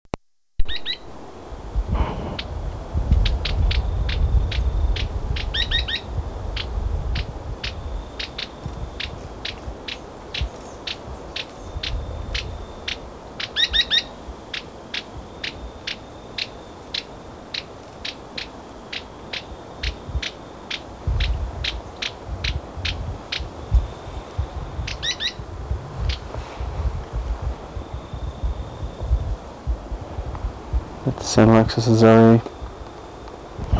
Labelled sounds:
Azara's Spinetail (Synallaxis azarae)
- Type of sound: call
- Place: Wayqecha Research Station, Manu Road, Peru
- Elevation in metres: 2820
- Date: 2009-06-13 15:19